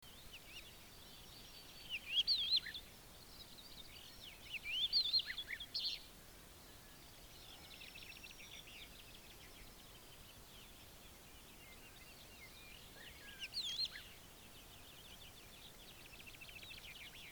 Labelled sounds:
Northern Wheatear (Oenanthe oenanthe)
- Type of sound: song
- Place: Chichilianne, France
- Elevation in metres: 1630
- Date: 2011-06-21 9:00